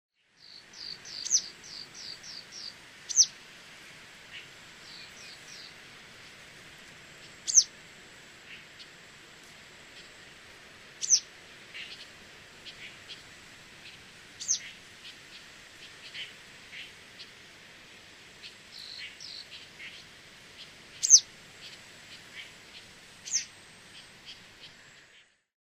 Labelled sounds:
Citrine Wagtail (Motacilla citreola)
- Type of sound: call
- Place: Taqah, Dhofar Governorate, Oman
- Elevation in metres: 0
- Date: 2023-01-27 16:30